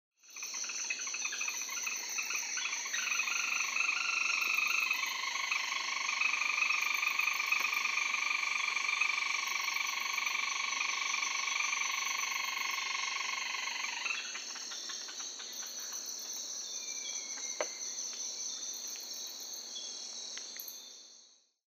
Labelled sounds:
Plain-brown Woodcreeper (Dendrocincla fuliginosa)
- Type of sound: song
- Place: Reserva Florestal Adolpho Ducke, Manaus, Amazonas, Brazil
- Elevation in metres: 80
- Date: 2014-07-20 06:30